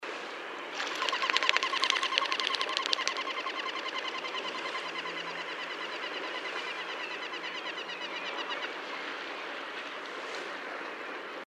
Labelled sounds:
Barrow's Goldeneye (Bucephala islandica)
- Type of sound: wings during flight
- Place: Waterfront Park, Seward, Alaska, United States
- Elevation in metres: 10
- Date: 2014-05-01 18:58
- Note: A group of males close to the shore. Occasionally they would chase each other - with one individual taking off, then circling back to the group. This sound accompanied takeoff